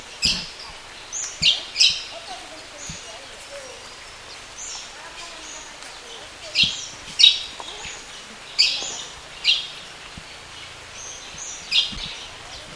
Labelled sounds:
Indonesian Honeyeater (Lichmera limbata)
- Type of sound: call
- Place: Pantar Island, near Bagang, Indonesia
- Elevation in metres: 80
- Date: 2014-10-09 16:00